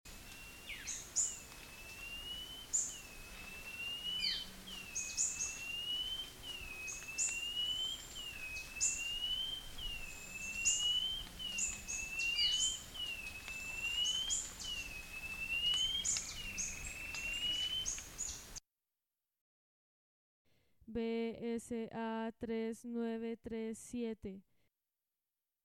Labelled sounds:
Banded Antbird (Dichrozona cincta)
- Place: PNN Chiribiquete, mesay Alto, Colombia
- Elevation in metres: 350
- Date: 2000-01-01